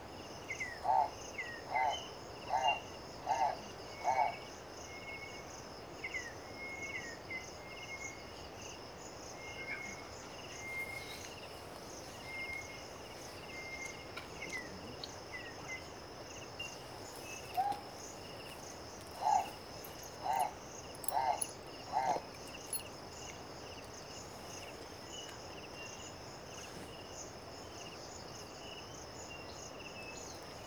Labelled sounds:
Schalow's Turaco (Tauraco schalowi)
- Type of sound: song